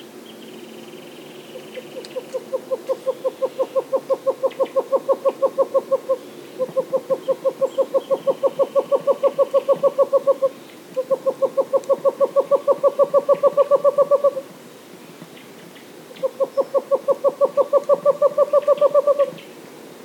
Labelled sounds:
Western Screech Owl (Megascops kennicottii)